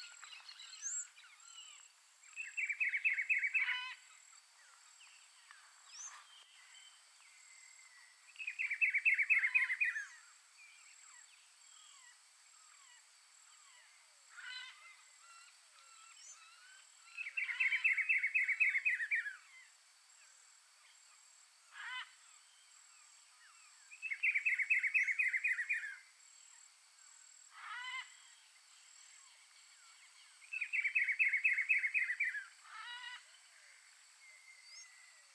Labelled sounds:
Rufous-browed Peppershrike (Cyclarhis gujanensis)